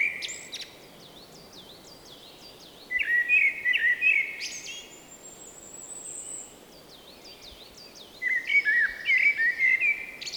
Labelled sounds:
Common Blackbird (Turdus merula)
- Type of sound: song